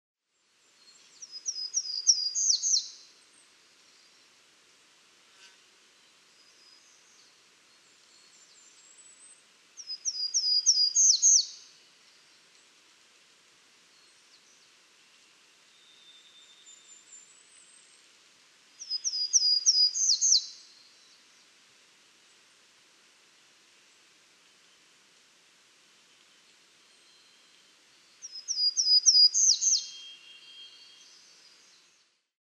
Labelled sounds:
Townsend's Warbler (Setophaga townsendi)
- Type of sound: song
- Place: Crow Creek road, Anchorage, Alaska, United States
- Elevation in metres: 90
- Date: 2016-06-03 11:00